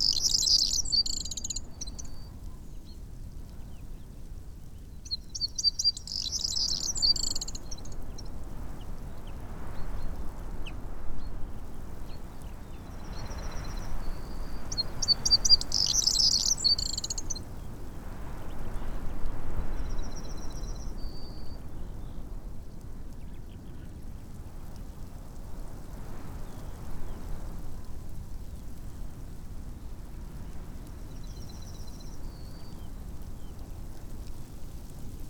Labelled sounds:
Corn Bunting (Emberiza calandra)